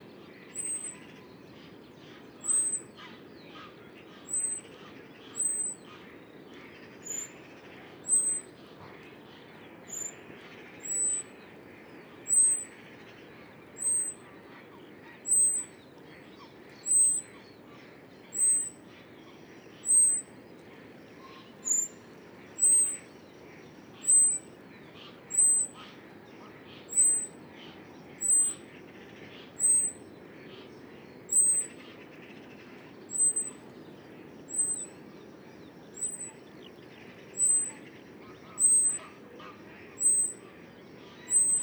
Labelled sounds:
Common Blackbird (Turdus merula)
- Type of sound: alarm call, call
- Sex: male
- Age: adult
- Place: Wheldrake Ings NR, York, England, United Kingdom
- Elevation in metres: 10
- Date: 2023-03-21 07:00
- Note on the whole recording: seee call, no obvious threat identified; same bird as XC787454; unmodified recording